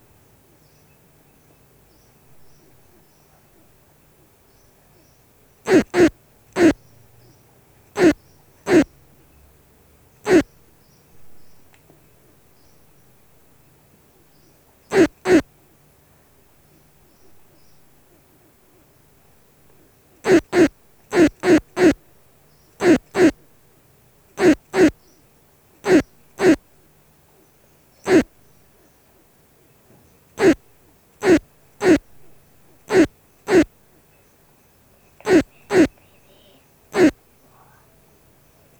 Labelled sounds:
Poecilimon luschani
- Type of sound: calling song